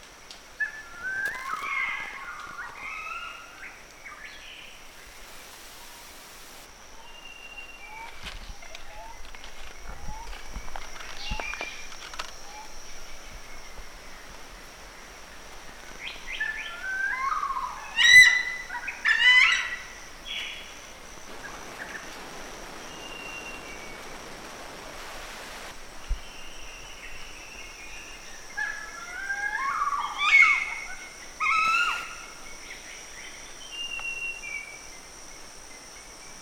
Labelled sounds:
Dusky Megapode (Megapodius freycinet)
- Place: South Waigeo, Kabupaten Raja Ampat, Papua Barat, Indonesia
- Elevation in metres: 140
- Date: 2022-10-18 08:30